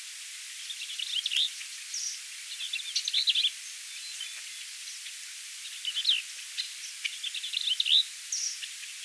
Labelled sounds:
Bell's Vireo (Vireo bellii)
- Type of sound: song
- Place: Topolobampo, Ahome, Sinaloa, Mexico
- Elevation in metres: 40
- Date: 2020-07-03 07:00